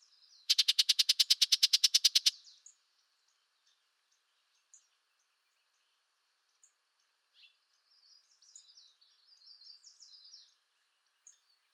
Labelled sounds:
Yellow-breasted Chat (Icteria virens)
- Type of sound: song